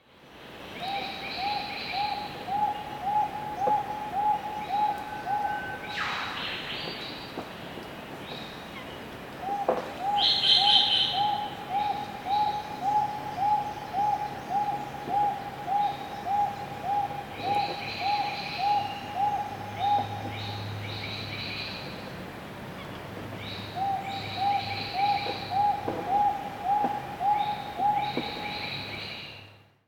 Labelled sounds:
Wonga Pigeon (Leucosarcia melanoleuca)
- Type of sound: call
- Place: Way Way, New South Wales, Australia
- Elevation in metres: 130
- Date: 2013-06-04 10:00